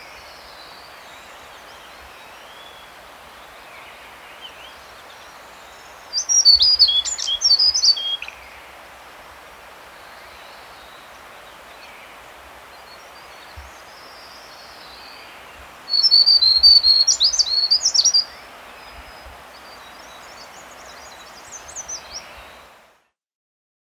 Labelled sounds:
Himalayan Shortwing (Brachypteryx cruralis)
- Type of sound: song